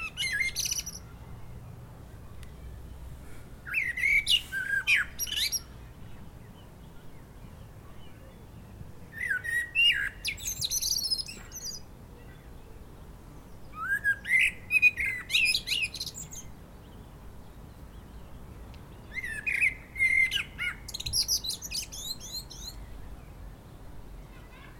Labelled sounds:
Common Blackbird (Turdus merula)
- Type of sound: song